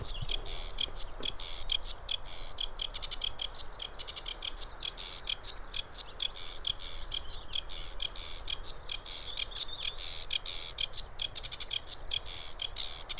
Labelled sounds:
Sedge Warbler (Acrocephalus schoenobaenus)
- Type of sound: imitation, song, mimicry/imitation
- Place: Derrynafinnia, County Cork, Ireland
- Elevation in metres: 10
- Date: 2021-05-02 10:00